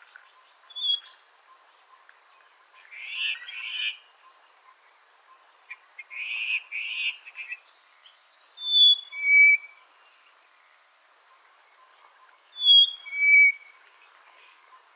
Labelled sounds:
Brown-throated Wattle-eye (Platysteira cyanea)